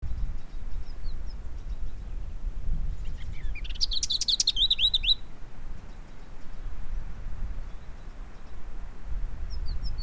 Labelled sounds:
Lesser Whitethroat (Curruca curruca)
- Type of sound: song
- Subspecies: caucasica
- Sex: male
- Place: Lerik, Ardabil Province, Azerbaijan
- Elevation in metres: 2200
- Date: 2019-04-10 09:00